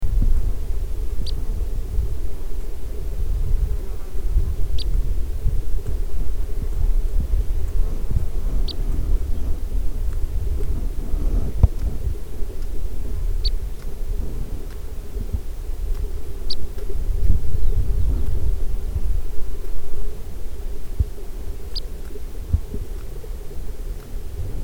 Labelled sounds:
Buff-winged Cinclodes (Cinclodes fuscus)
- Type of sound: alarm call
- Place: Reserva 25 de Mayo (El Calafate), Santa Cruz, Argentina
- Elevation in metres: 800
- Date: 2017-12-03 00:00
- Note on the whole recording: López-Lanús (2019) Buff-winged Cinclodes. BLL500/28 (A)